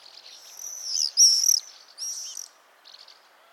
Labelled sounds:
Common Swift (Apus apus)
- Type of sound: flight call
- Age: adult
- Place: Poleski NP, Gmina Urszulin, Włodawa County, Lublin Voivodeship, Poland
- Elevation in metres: 170
- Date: 2023-07-19 07:00